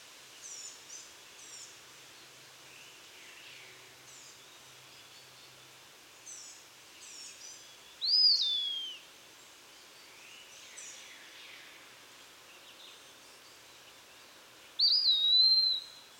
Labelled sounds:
Eastern Wood Pewee (Contopus virens)
- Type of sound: song